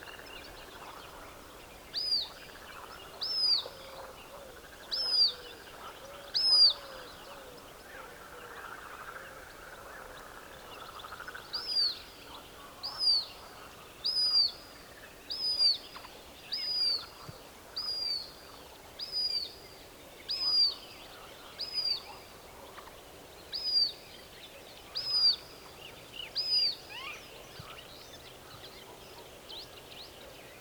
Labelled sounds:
Western Marsh Harrier (Circus aeruginosus)
- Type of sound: call